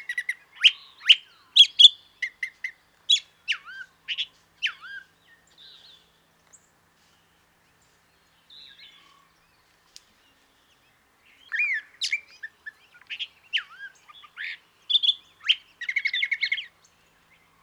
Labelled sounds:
Ocellated Thrasher (Toxostoma ocellatum)
- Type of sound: song